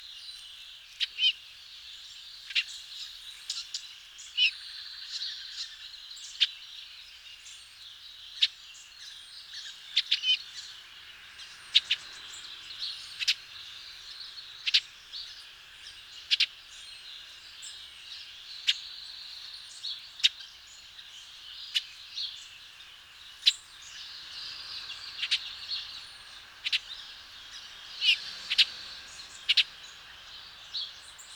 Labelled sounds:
Orchard Oriole (Icterus spurius)
- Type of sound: call
- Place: MEX, Oax, oaxaca Jardin Botanico, Mexico
- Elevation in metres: 1600
- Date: 2020-03-29 06:30